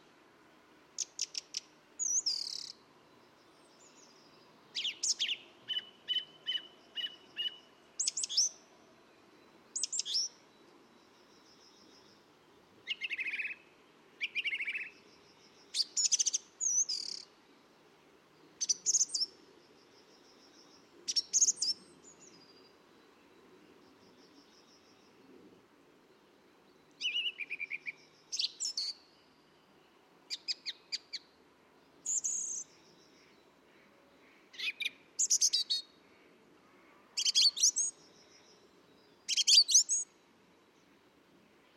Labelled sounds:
Song Thrush (Turdus philomelos)
- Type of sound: song